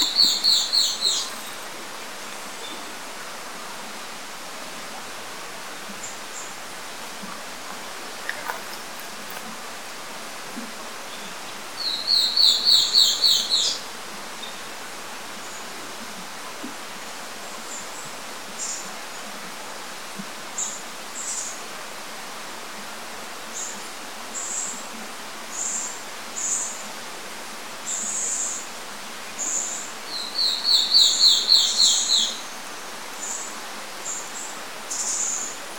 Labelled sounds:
Star-throated Antwren (Rhopias gularis)
- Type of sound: song
- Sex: male
- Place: Rio de Janeiro, Rio de Janeiro, Rio de Janeiro, Brazil
- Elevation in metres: 500
- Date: 2018-07-13 10:00